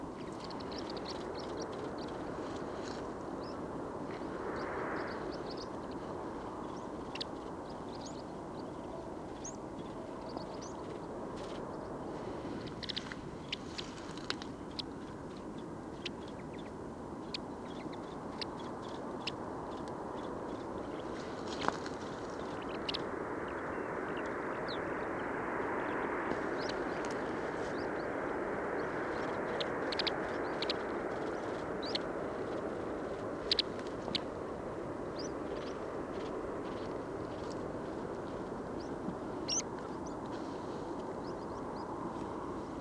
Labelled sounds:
Lapland Longspur (Calcarius lapponicus)
- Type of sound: flight call
- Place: Fort-Mahon-Plage, Somme, Hauts-de-France, France
- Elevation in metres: 0
- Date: 2018-12-28 09:00